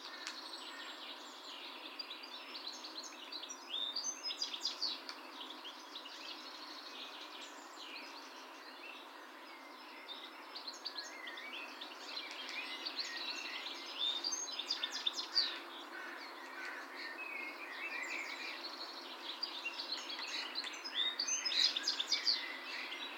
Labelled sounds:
European Goldfinch (Carduelis carduelis)